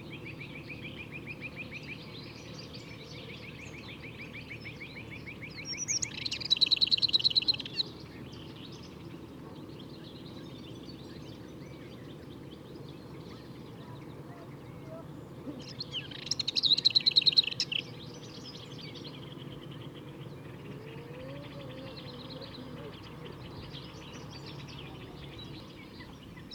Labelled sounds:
Lesser Whitethroat (Curruca curruca)
- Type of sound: song